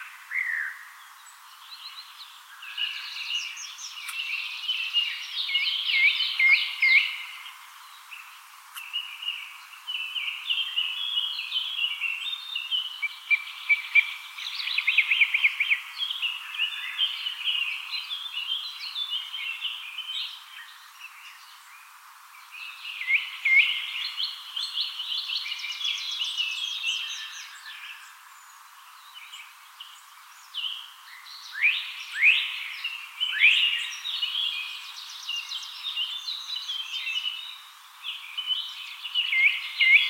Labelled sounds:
Song Thrush (Turdus philomelos)
- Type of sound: song